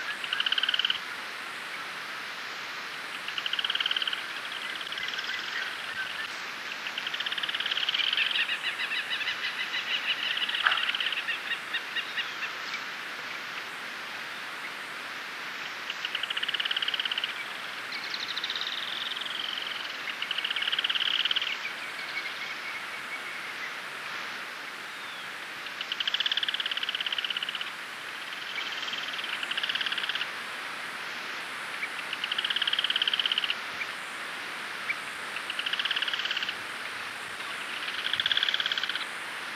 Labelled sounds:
Yellow-chinned Spinetail (Certhiaxis cinnamomeus)